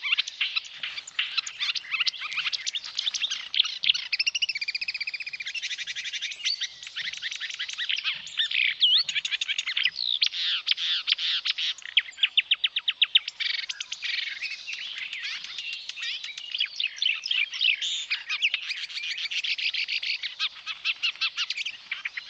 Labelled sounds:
Marsh Warbler (Acrocephalus palustris)
- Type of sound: song